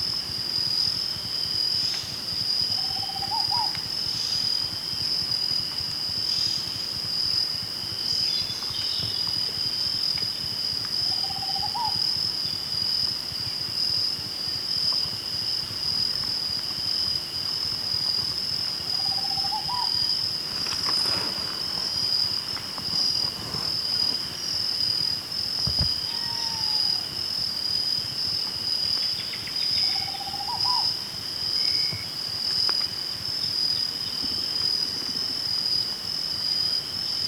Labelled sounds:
Tropical Screech Owl (Megascops choliba)
- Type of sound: song